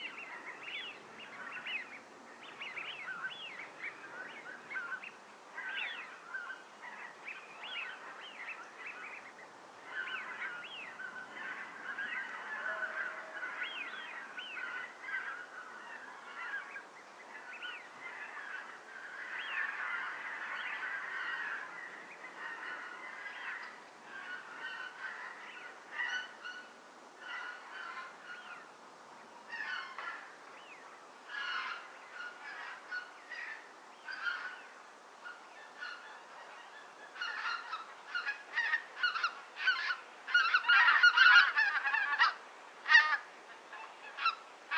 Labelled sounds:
Eurasian Wigeon (Mareca penelope)
- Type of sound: flight call